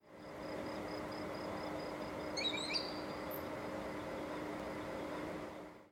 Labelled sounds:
Green Sandpiper (Tringa ochropus)
- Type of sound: nocturnal flight call
- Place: Arles, Bouches-du-Rhône, Provence-Alpes-Côte d'Azur, France
- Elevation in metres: 0
- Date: 2020-08-15 01:00